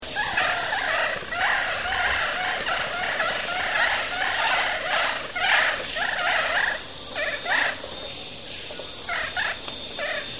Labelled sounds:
Red-necked Woodpecker (Campephilus rubricollis)
- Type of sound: begging call
- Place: Serranía Bala, Pilón Lajas Biosphere Reserve, Beni, Bolivia
- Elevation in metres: 350
- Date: 1996-10-08 8:13
- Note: One or two parents and two young